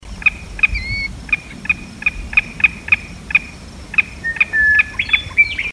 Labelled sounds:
Willet (Tringa semipalmata)
- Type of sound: call
- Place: Murphy, Owyhee County, Idaho, United States
- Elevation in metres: 1600
- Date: 2021-06-06 09:00